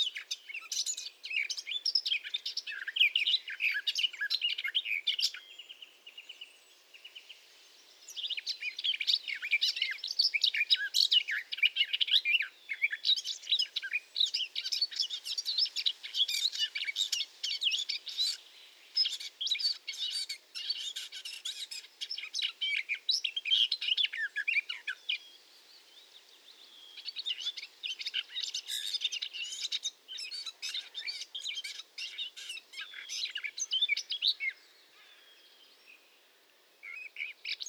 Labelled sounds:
Eurasian Blackcap (Sylvia atricapilla)